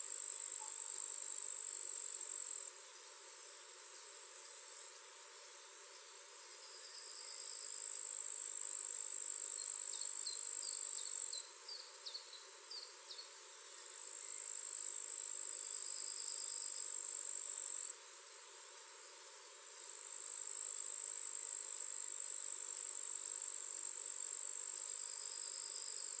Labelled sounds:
Common Chiffchaff (Phylloscopus collybita)
- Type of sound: song
- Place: Bobingen / Schwettinger -in Bayern, Germany
- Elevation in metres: 516
- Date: 2018-07-19